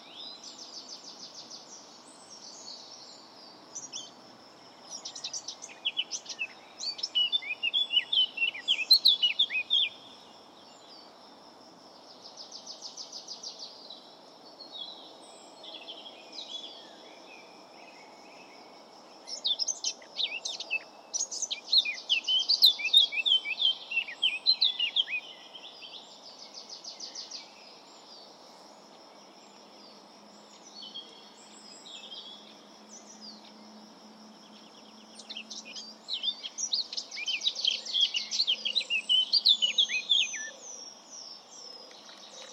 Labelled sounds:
Eurasian Blackcap (Sylvia atricapilla)
- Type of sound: song